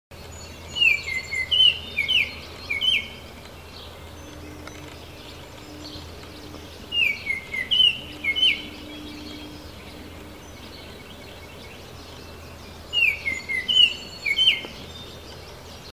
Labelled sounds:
Baltimore Oriole (Icterus galbula)
- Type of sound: call, song
- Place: Falmouth, Barnstable, Massachusetts, United States
- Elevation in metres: 30
- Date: 2013-05-21 10:00